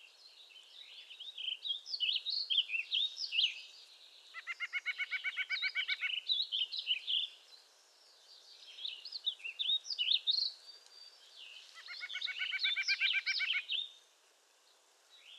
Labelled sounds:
Warbling Vireo (Vireo gilvus)
- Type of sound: song